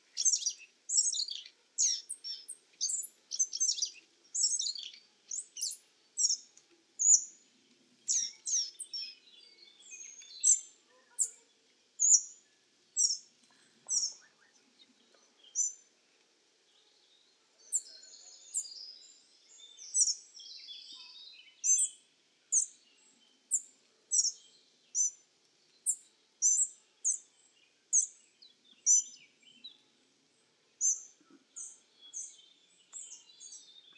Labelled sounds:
Spotted Flycatcher (Muscicapa striata)
- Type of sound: song
- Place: Ville-d'Avray, Hauts-de-Seine, Île-de-France, France
- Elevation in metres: 130
- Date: 2020-05-17 08:00